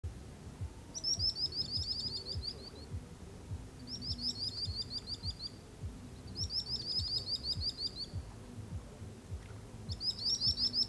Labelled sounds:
Common Sandpiper (Actitis hypoleucos)
- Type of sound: call
- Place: Cheboksarskiy Rayon, Chuvashia Republic, Russian Federation
- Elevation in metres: 60
- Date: 2019-09-06 19:00